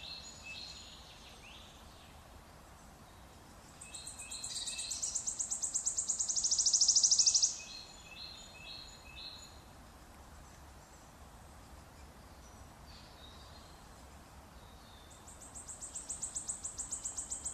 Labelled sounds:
Wood Warbler (Phylloscopus sibilatrix)